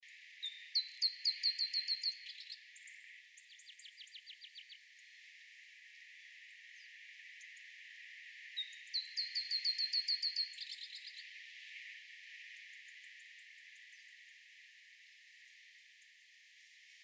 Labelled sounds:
Abert's Towhee (Melozone aberti)
- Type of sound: song
- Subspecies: aberti
- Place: San Pedro River National Conservation Area (San Pedro House), Cochise County, Arizona, United States
- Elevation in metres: 1200
- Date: 2011-08-20 08:41
- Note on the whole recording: 2nd cut of this individual; [previously used subspecies 'vorhiesi' used by Phillips et al. not used by IOC]